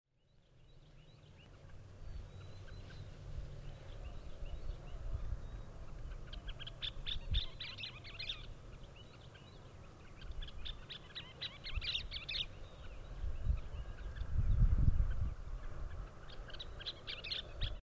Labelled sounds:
Scissor-tailed Flycatcher (Tyrannus forficatus)
- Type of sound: song
- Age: adult
- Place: Austin, Travis County, Texas, United States
- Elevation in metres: 160
- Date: 2020-03-21 07:50